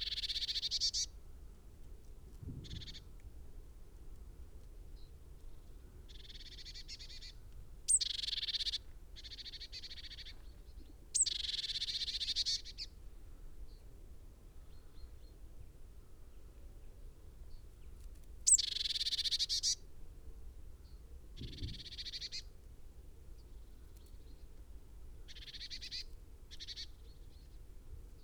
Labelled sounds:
Eurasian Blue Tit (Cyanistes caeruleus)
- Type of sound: call